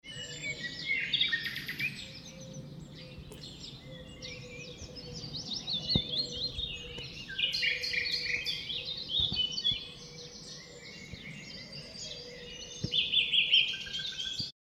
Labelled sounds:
Common Nightingale (Luscinia megarhynchos)
- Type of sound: song
- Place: Gmina Goczałkowice-Zdrój (near Łąka), pszczyński, śląskie, Poland
- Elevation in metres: 260
- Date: 2017-05-23 12:00
- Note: Habitat: village, Scrub at the lake